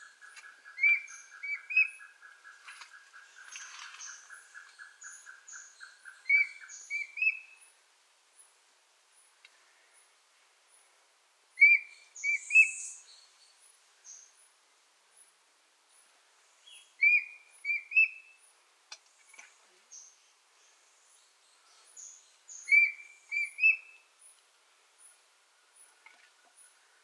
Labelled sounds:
Brown-banded Antpitta (Grallaria milleri)
- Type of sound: song